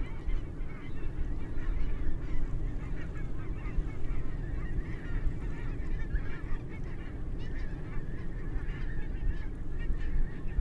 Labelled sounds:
Pink-footed Goose (Anser brachyrhynchus)